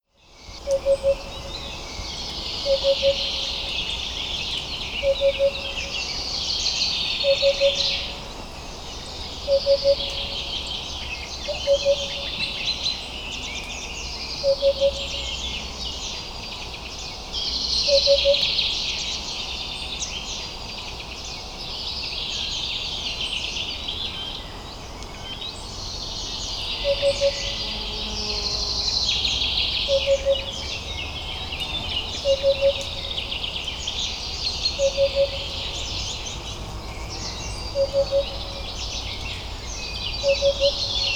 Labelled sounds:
Eurasian Hoopoe (Upupa epops)
- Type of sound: song
- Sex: male
- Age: adult
- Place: Bocchigliero, Province of Cosenza, Calabria, Italy
- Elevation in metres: 1000
- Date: 2023-05-28 09:45